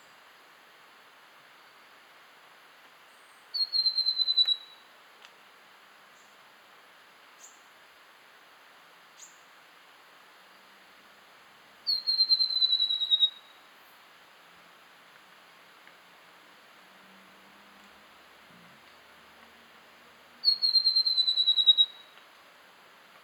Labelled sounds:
Grey-throated Babbler (Stachyris nigriceps)
- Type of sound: song